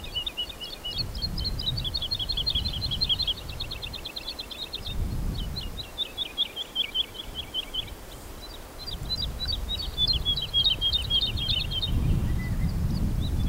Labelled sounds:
Woodlark (Lullula arborea)
- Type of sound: song